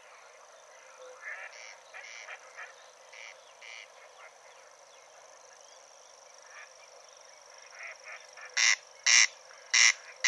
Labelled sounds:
Corn Crake (Crex crex)
- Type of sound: song